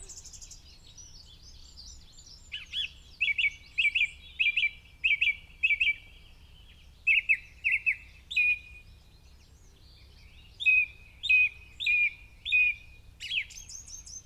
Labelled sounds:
Song Thrush (Turdus philomelos)
- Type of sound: song